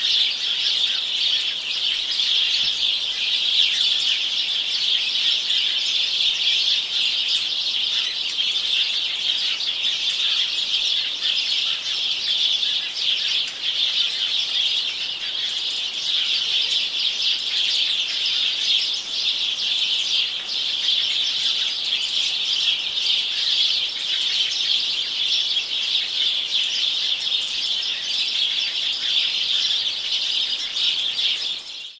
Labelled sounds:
House Sparrow (Passer domesticus)
- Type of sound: call